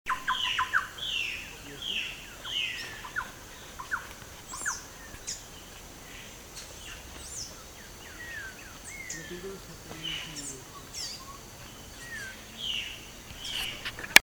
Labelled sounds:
Thrush-like Wren (Campylorhynchus turdinus)
- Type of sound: song
- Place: El Diamante de las Aguas, San José del Guaviare, Guaviare, Colombia
- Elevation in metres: 220
- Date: 2013-08-01 10:30